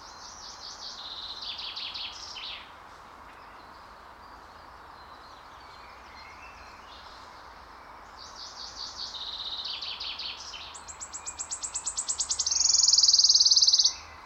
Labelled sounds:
Wood Warbler (Phylloscopus sibilatrix)
- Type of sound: song